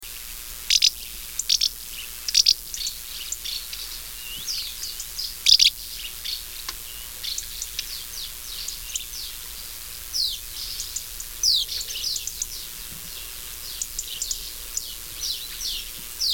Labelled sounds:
Common House Martin (Delichon urbicum)
- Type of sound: Call
- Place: Takenetorp, Högboda, Värmland, Sweden
- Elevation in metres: 20
- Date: 2001-07-31 21:10